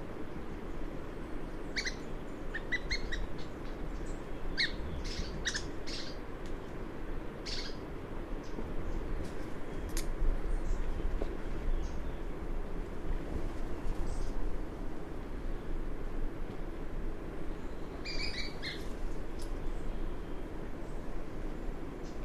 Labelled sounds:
Sulphur-bellied Tyrannulet (Mecocerculus minor)
- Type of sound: call